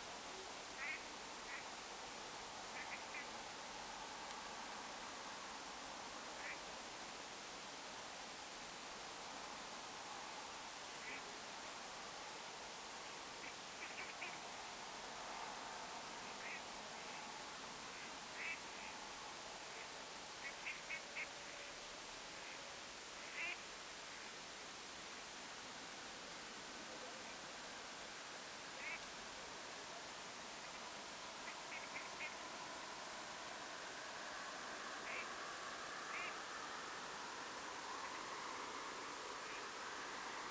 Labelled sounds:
Eurasian Teal (Anas crecca)
- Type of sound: nocturnal flight call